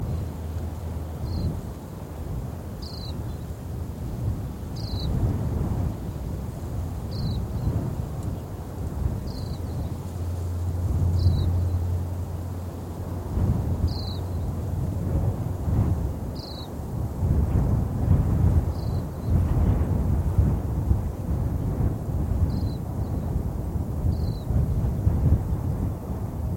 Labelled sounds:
Silvereye (Zosterops lateralis)
- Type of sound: call, flight call
- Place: Robert Findlay Wildlife Reserve (near Miranda), New Zealand
- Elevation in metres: 0
- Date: 2020-01-19 12:00